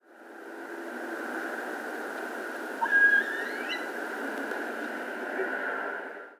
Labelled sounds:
Eurasian Curlew (Numenius arquata)
- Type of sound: flight call
- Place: Tychy Hetmańska (near Tychy), Tychy, śląskie, Poland
- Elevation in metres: 260
- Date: 2019-08-24 21:29